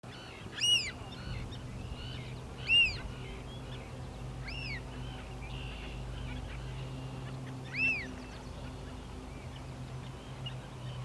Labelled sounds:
American Oystercatcher (Haematopus palliatus)
- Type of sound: call
- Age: adult
- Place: Eel Pond, Edgartown, Dukes County, Massachusetts, United States
- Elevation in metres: 0
- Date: 2022-05-13 19:00